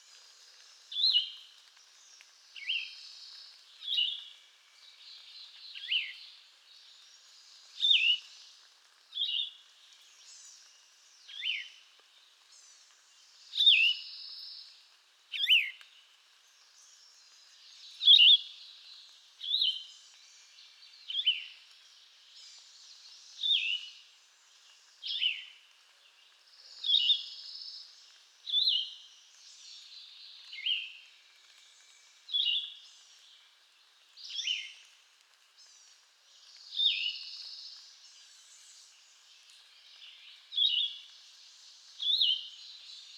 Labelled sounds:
Yellow-throated Vireo (Vireo flavifrons)
- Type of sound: song